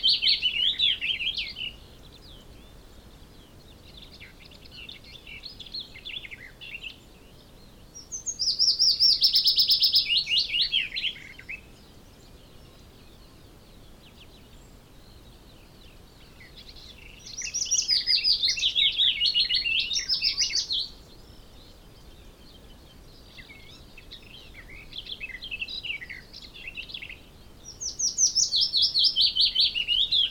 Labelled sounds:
Willow Warbler (Phylloscopus trochilus)
- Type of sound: song